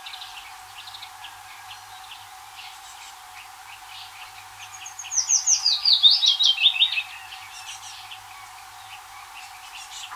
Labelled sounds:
Willow Warbler (Phylloscopus trochilus)
- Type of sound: song